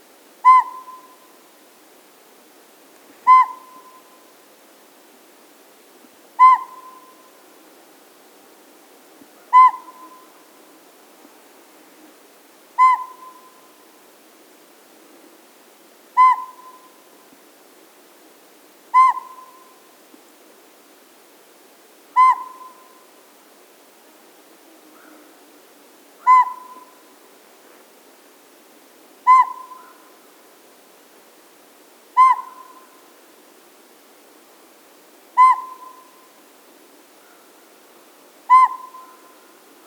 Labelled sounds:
Northern Pygmy Owl (Glaucidium californicum)
- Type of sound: call